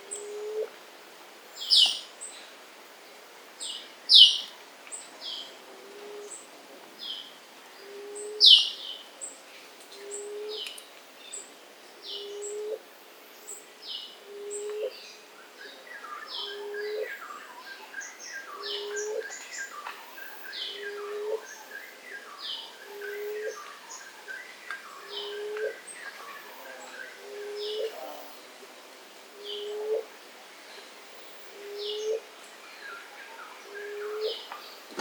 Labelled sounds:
Common Emerald Dove (Chalcophaps indica)
- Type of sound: call